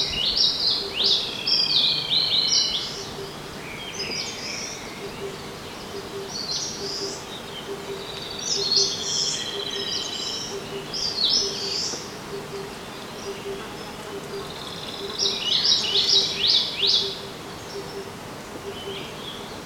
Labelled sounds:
Eastern Crowned Warbler (Phylloscopus coronatus)
- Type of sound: song